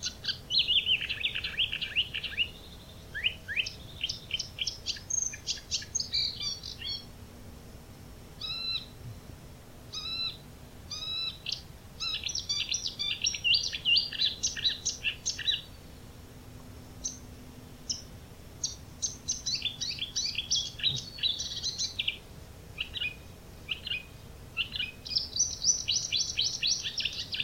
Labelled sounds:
Marsh Warbler (Acrocephalus palustris)
- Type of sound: song